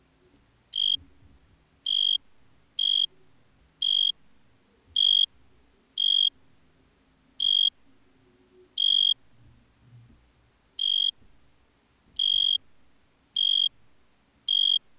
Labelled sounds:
Tree Cricket (Oecanthus pellucens)
- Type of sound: calling song
- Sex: male
- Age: adult
- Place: Selladi, Cyprus
- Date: 2005-10-13
- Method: studio recording
- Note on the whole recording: leg+coll JT, Specimen B, 21°C